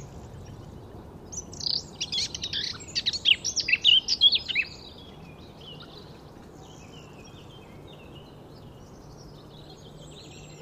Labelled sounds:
Eurasian Blackcap (Sylvia atricapilla)
- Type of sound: song